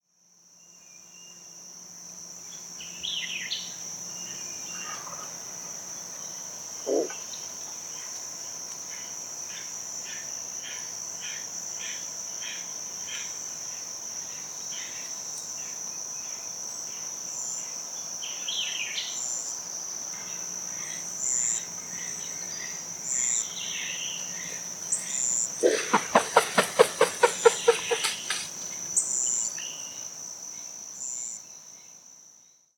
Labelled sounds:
Black Vulture (Coragyps atratus)
- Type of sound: alarm call
- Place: Skidaway Island, Chatham County, GA USA, United States
- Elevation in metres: 0
- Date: 2019-06-11 07:00
- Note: More than one bird gathered at remains of deer carcass. As I stopped my vehicle it gave a grunt. I moved slowly on and a second bird grunted an flew into a nearby tree